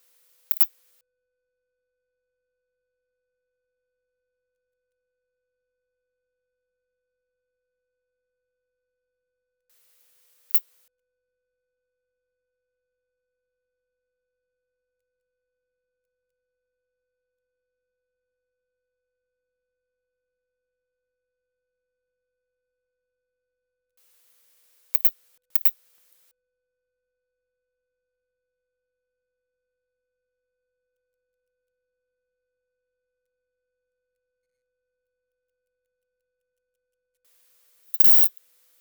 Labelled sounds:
Cyprian Plump Bush-cricket (Isophya mavromoustakisi)
- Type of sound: calling song
- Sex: male
- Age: adult
- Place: Mt. Troodos near Xandria, 2013-06-11 loc.1, Cyprus
- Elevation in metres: 1350
- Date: 2013-06-17 23:09
- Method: studio recording
- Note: Male A